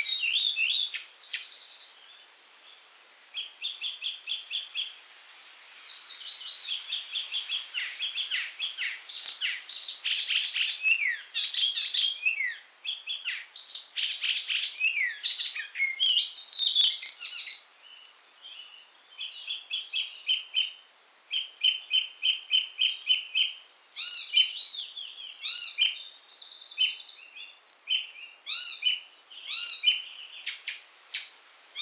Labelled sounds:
Icterine Warbler (Hippolais icterina)